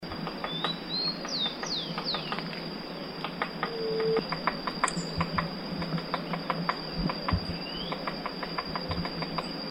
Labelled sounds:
Little Woodpecker (Veniliornis passerinus)
- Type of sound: drumming
- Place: Porto Ferreira, São Paulo, Brazil
- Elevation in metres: 600
- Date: 2010-11-10 10:00